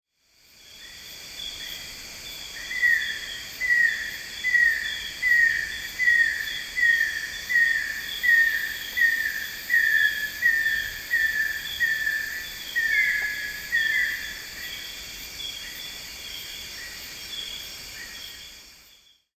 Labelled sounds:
Black-throated Wren-Babbler (Turdinus atrigularis)
- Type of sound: song
- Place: Mountain Lodge, Tawau Hills, Sabah, Borneo, Malaysia
- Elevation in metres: 700
- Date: 2019-09-07 11:00